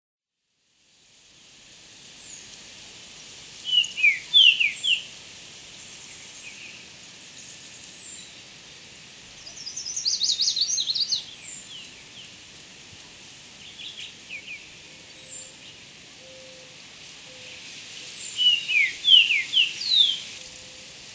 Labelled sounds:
Lesser Antillean Saltator (Saltator albicollis)
- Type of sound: song
- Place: Gros Islet, Gros Islet, St Lucia
- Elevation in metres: 10
- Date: 2018-06-02 08:30